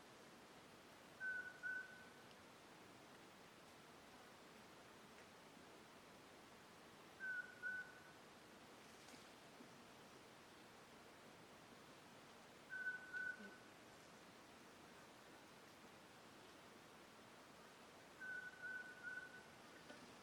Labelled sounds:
East Brazilian Pygmy Owl (Glaucidium minutissimum)
- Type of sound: song
- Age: adult
- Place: Fazenda São Miguel, Itajá, Goiás, Brazil
- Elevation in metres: 550
- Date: 2024-01-20 10:09
- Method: in the hand